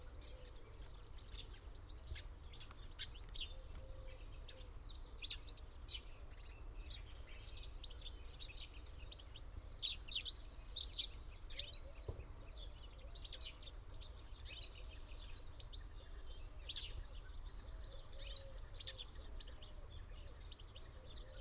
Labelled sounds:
Dunnock (Prunella modularis)
- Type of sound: song
- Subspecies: modularis
- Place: Ryedale District, (near Helperthorpe) North Yorkshire, England, United Kingdom
- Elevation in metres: 80
- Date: 2021-03-07 07:51